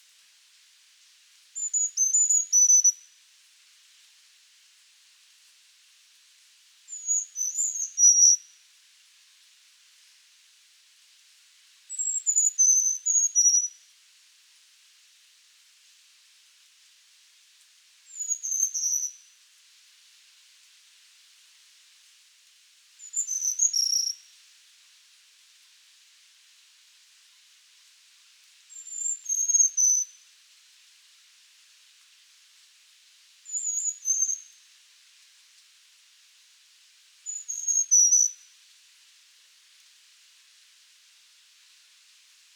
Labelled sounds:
Small Niltava (Niltava macgrigoriae)
- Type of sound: song
- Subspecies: signata
- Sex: male
- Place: Wuyi Shan, Jiangxi, China
- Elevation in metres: 1200
- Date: 2011-04-09 14:30
- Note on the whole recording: Evergreen broadleaf secondary forest, dense understorey, nearby stream. Normalised, 12dB HP 4kHz